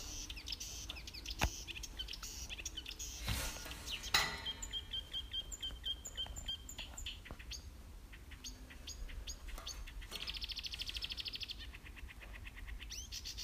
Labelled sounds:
Marsh Warbler (Acrocephalus palustris)
- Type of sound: song